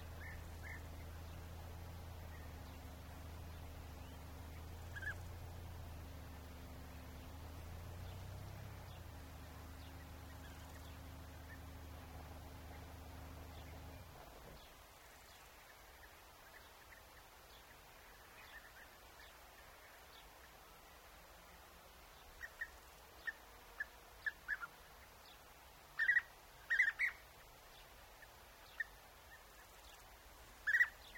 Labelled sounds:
European Bee-eater (Merops apiaster)